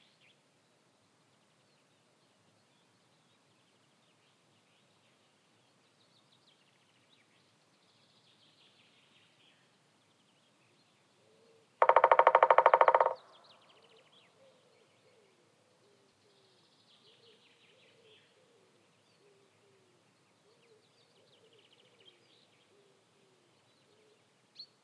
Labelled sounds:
Eurasian Three-toed Woodpecker (Picoides tridactylus)
- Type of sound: drumming